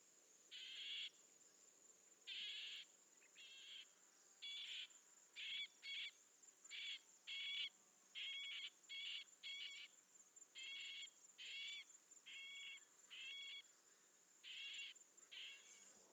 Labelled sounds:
Chinese Grassbird (Graminicola striatus)
- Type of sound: call